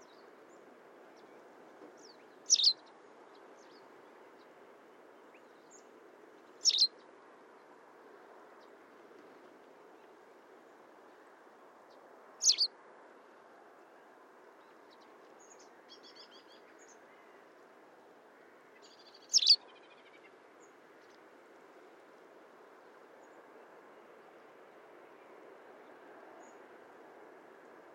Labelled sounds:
White Wagtail (Motacilla alba)